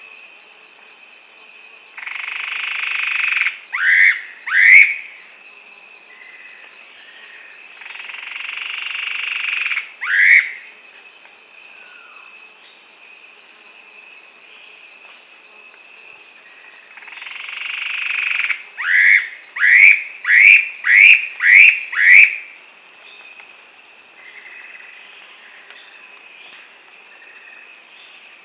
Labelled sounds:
Cryptic Treehunter (Cichlocolaptes mazarbarnetti)
- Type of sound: dawn song